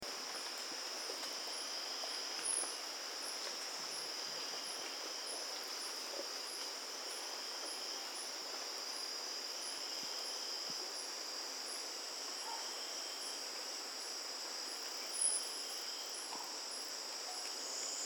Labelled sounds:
Fiery-throated Fruiteater (Pipreola chlorolepidota)
- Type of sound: call
- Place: Plataforma, San Martin, Peru
- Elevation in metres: 1600
- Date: 2013-09-21 14:19
- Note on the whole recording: Dan Lane comments "probably this species"